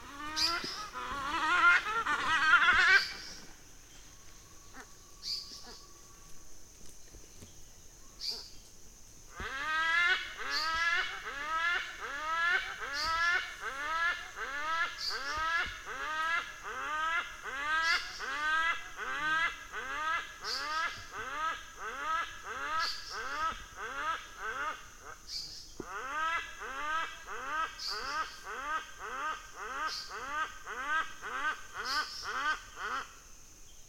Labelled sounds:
Black-and-white-casqued Hornbill (Bycanistes subcylindricus)
- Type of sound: call
- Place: Bunyaruguru (near Katunguru), Bushenyi, Western Region, Uganda
- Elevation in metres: 950
- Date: 2005-11-06 10:00
- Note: No modification. At the Kyambura Gorge Reserve, but no exact coordinates (Chimp trekking)